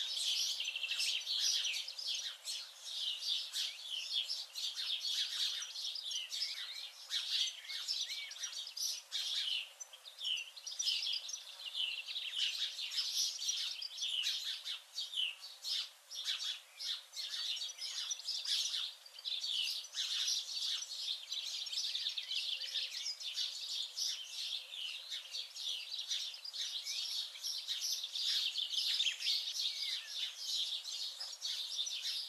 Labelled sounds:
House Sparrow (Passer domesticus)